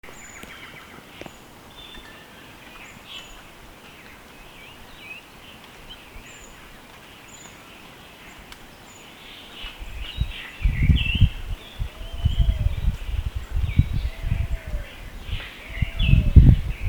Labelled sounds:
White-capped Fruit Dove (Ptilinopus dupetithouarsii)
- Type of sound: song
- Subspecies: dupetithouarsii
- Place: Vaipahu-Motopu Rd., Tahuata, Marquesas Is., French Polynesia, France
- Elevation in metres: 200
- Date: 2011-02-01 10:00